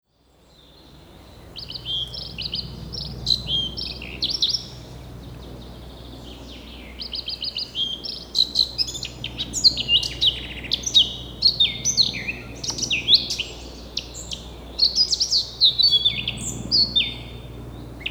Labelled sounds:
Eurasian Blackcap (Sylvia atricapilla)
- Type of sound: song
- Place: Naturpark Stromberg-Heuchelberg, Baden-Württemberg, Germany
- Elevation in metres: 400
- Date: 2015-06-29
- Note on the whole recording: Part 1 of 2 (part 2 XC255007). Deciduous forest, early afternoon